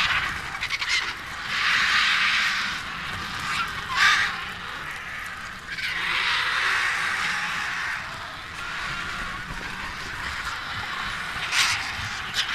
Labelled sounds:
Griffon Vulture (Gyps fulvus)
- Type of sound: call